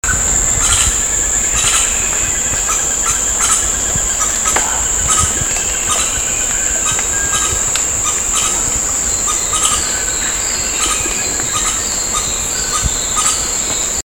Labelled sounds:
Crimson-crested Woodpecker (Campephilus melanoleucos)
- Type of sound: call
- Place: Arapahu, Muskita krikri, Suriname
- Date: 2000-06-09